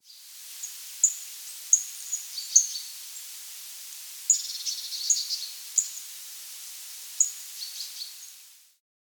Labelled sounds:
Rustic Bunting (Emberiza rustica)
- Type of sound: call
- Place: Ruotila, Kouvola, Kymenlaakso, Finland
- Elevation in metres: 40
- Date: 2021-09-02 06:30